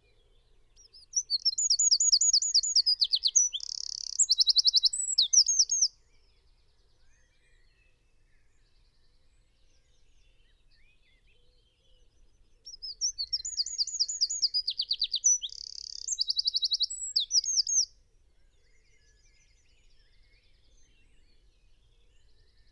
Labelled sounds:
Eurasian Wren (Troglodytes troglodytes)
- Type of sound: song